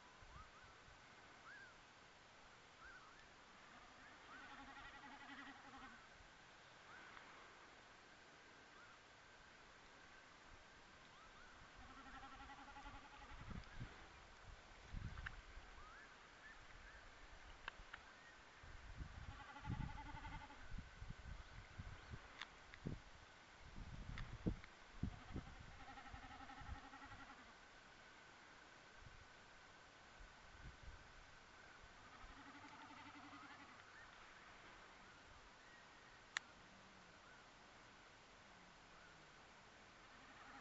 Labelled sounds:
Common Snipe (Gallinago gallinago)